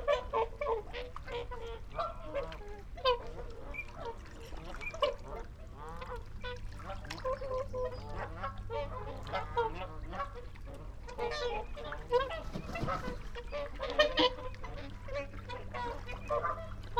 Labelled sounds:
Whooper Swan (Cygnus cygnus)